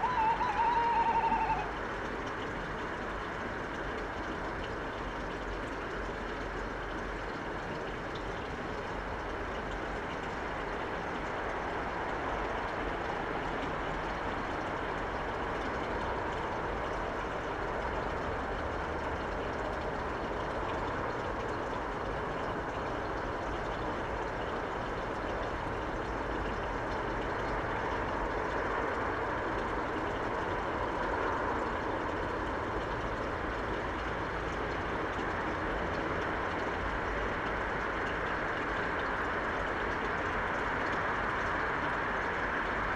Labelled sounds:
Tawny Owl (Strix aluco)
- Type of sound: song